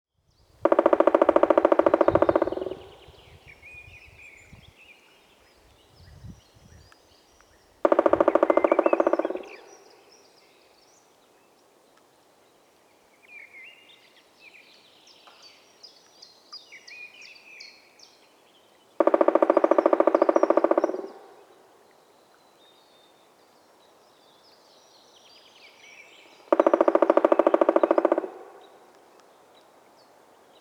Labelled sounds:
Eurasian Three-toed Woodpecker (Picoides tridactylus)
- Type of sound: drumming
- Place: Synevyr, Mizhhirs'kyi district, Zakarpattia Oblast, Ukraine
- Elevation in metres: 1200
- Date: 2023-05-09 16:50
- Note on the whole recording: Same bird as XC815297. High-pass filtered. ls12 + em272 stereo module